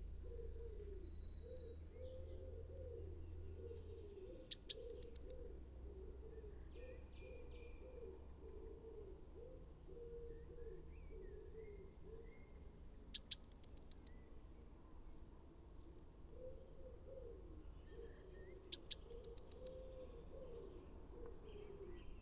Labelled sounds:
Eurasian Blue Tit (Cyanistes caeruleus)
- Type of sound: song